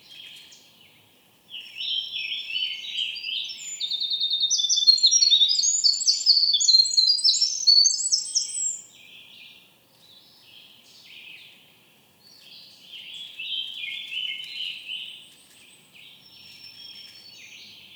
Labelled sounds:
Winter Wren (Troglodytes hiemalis)
- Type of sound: song